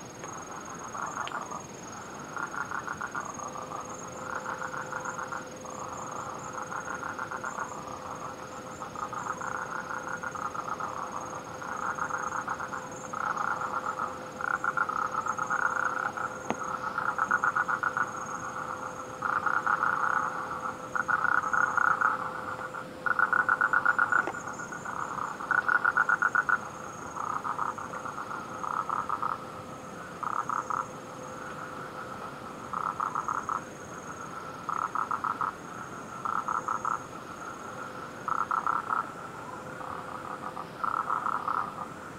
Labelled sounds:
Pepper Treefrog (Trachycephalus typhonius)